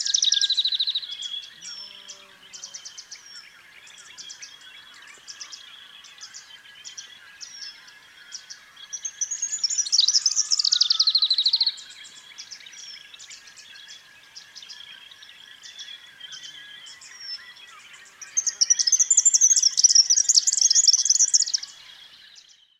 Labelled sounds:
Splendid Fairywren (Malurus splendens)
- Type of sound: song